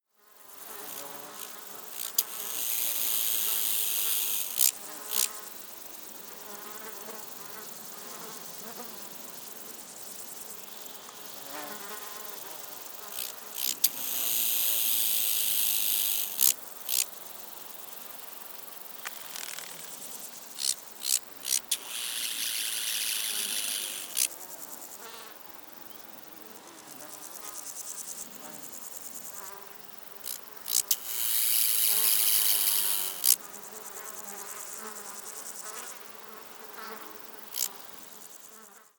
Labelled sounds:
Arcyptera fusca
- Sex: male
- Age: adult
- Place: Saint-Julien-en-Beauchêne, Hautes-Alpes, Provence-Alpes-Côte d'Azur, France
- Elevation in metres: 1700
- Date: 2015-07-18 14:20